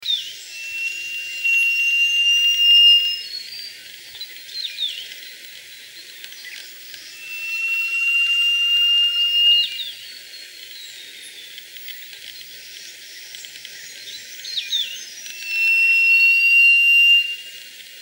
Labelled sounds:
Black-and-gold Cotinga (Lipaugus ater)
- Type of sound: song
- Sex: male
- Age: juvenile
- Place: Campos do Jordão, São Paulo, Brazil
- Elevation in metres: 1600
- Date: 2016-12-09 08:00